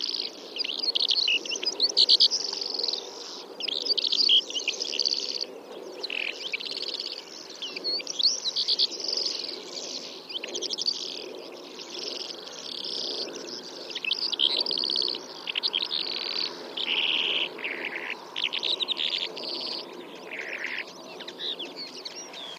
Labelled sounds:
Calandra Lark (Melanocorypha calandra)
- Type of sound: song